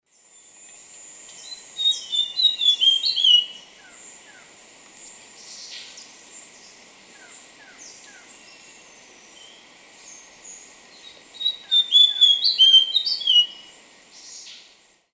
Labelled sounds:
Blue-black Grosbeak (Cyanoloxia cyanoides)
- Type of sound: song
- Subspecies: cyanoides
- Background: Bay Wren (Cantorchilus nigricapillus)
- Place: Esmeraldas: San Miguel, Río Cayapas, Ecuador
- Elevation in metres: 70